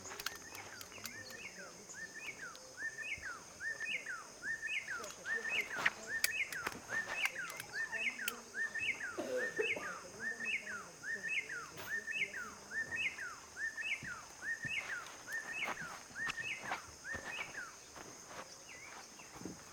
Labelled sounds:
Yellow-tailed Oriole (Icterus mesomelas)
- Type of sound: song
- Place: Refugio Bartola, El Castillo, Departamento de Río San Juan, Nicaragua
- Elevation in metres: 70
- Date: 2017-03-11 06:40